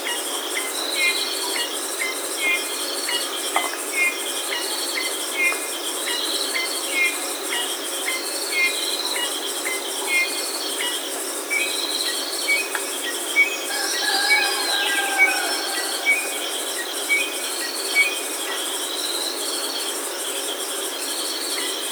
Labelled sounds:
Crested Drongo (Dicrurus forficatus)
- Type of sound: song